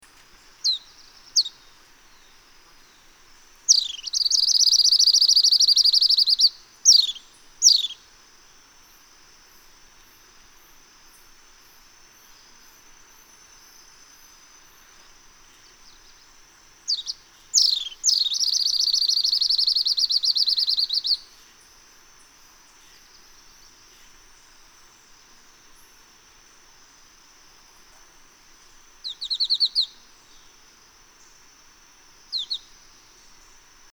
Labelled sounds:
Foothill Elaenia (Myiopagis olallai)
- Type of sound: call, song
- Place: Wildsumaco, 5km NW Guagua Sumaco, Napo, Ecuador
- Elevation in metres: 1450
- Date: 2011-01-26 15:30